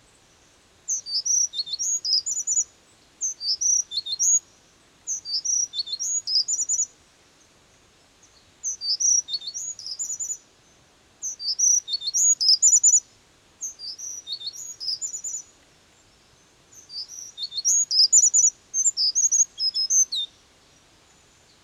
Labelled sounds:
Plumbeous Water Redstart (Phoenicurus fuliginosus)
- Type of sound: song